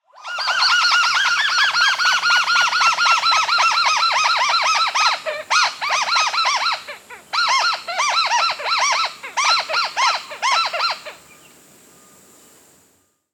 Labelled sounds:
White-browed Crake (Poliolimnas cinereus)
- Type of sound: song
- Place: Cattana Wetlands, Queensland, Australia
- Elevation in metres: 10
- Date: 2017-01-22 08:00